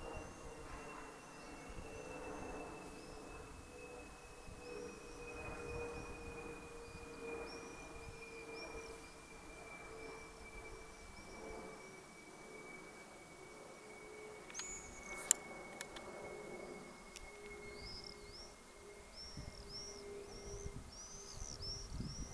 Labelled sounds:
Common Swift (Apus apus)